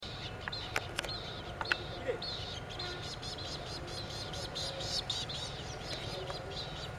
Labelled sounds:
Bronze-winged Jacana (Metopidius indicus)
- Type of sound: call
- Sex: female, male
- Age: juvenile
- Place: Durgapur, Bardhaman, West Bengal, India
- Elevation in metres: 70
- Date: 2013-11-12 11:30